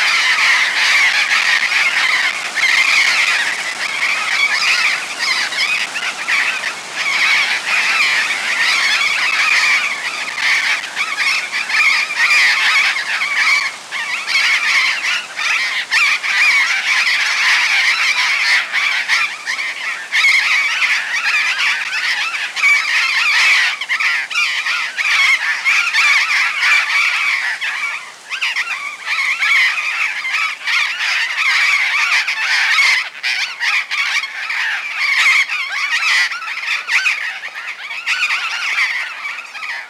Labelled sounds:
Burrowing Parrot (Cyanoliseus patagonus)